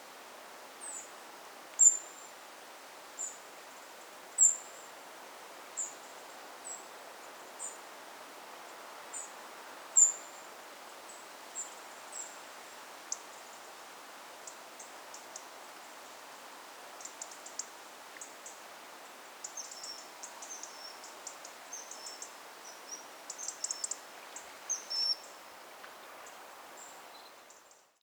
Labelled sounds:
European Robin (Erithacus rubecula)
- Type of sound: call